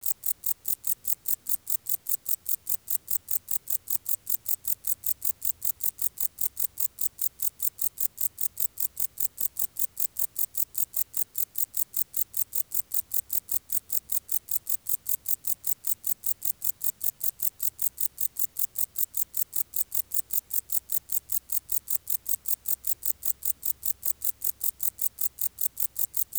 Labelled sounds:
Bog Bush-cricket (Metrioptera brachyptera)
- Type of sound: calling song
- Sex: male
- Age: adult
- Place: Pampelse zand, Netherlands
- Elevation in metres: 38
- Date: 1993-07-20
- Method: studio recording
- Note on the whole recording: 1m, na opwarmen onder lamp, 7cm, 26,7°C, setting:10